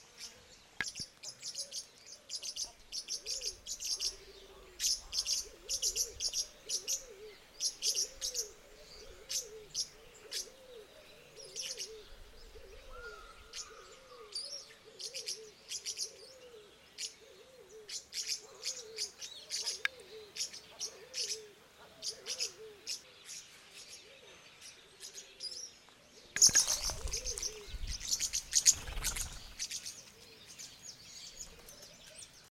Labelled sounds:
Black-winged Lovebird (Agapornis taranta)